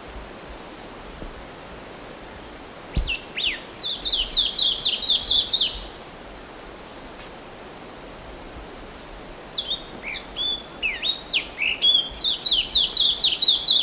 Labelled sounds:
Southern Yellow White-eye (Zosterops anderssoni)
- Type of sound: song